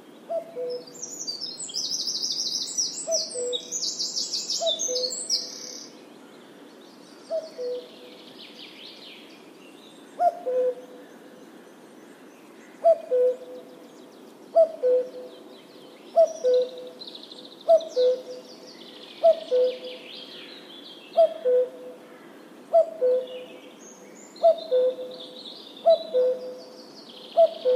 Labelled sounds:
Common Cuckoo (Cuculus canorus)